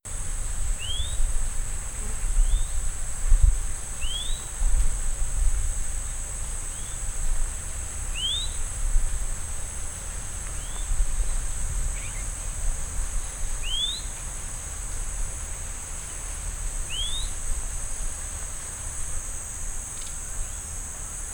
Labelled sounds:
Orange-crowned Oriole (Icterus auricapillus)
- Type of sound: song
- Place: Torti, Panama
- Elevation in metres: 120
- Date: 2017-12-21 16:36
- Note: I heard this clear, upslurring song and chased it down. Saw two Orange-crowned Orioles in a small tree, about 3 m above me. They were the only birds in the tree. They flew away, and song went with them. A new song for me, and unlike any other so far uploaded to xeno-canto. However, at this point there are only 8 in xeno-canto (including this one), and all are quite different from one another. Evidently, this species has quite a repertoire (e.g., XC16517)